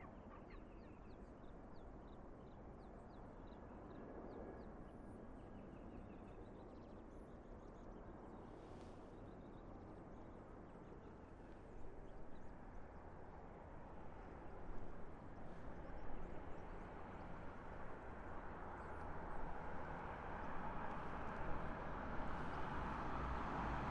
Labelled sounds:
Tibetan Snowcock (Tetraogallus tibetanus)